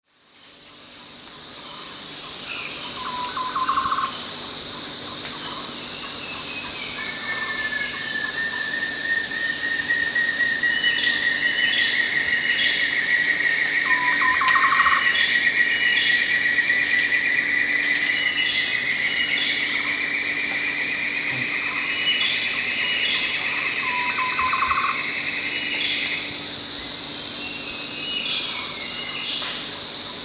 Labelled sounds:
Green Broadbill (Calyptomena viridis)
- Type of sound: song
- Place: Borneo Rainforest Lodge, Danum Valley, Sabah, Borneo, Malaysia
- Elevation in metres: 240